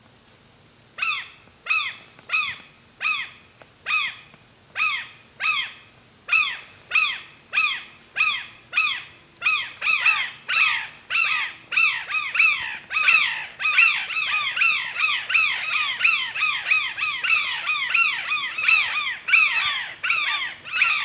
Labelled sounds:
Azure Jay (Cyanocorax caeruleus)
- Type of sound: call
- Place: Itapoá - Volta Velha, Santa Catarina, Brazil
- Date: 2004-08-10 11:15
- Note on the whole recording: ID certainty 100%. (Archiv. tape 334 side B track 9 seq. A)